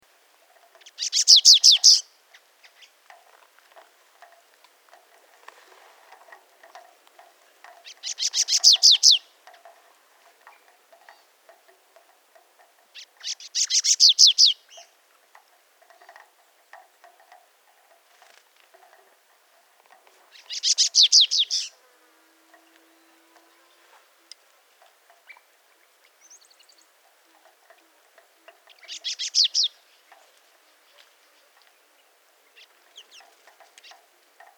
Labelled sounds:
Drab Seedeater (Sporophila simplex)
- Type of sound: song
- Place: Bagua Chica, Amazonas, Peru
- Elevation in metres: 530
- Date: 2010-01-05 08:30
- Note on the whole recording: lots of rain noise on the parabola. Song from a basic plumaged bird